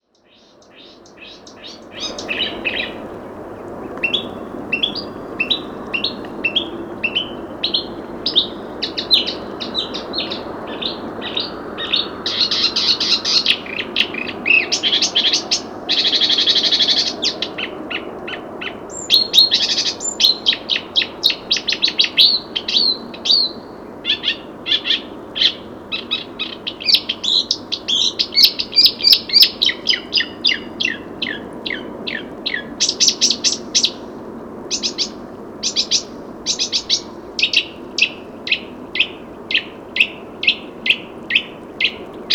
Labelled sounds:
Marsh Warbler (Acrocephalus palustris)
- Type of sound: song
- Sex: male
- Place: Skårbydammen, Salem, Stockholms län, Sweden
- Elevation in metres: 20
- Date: 2021-06-10 00:09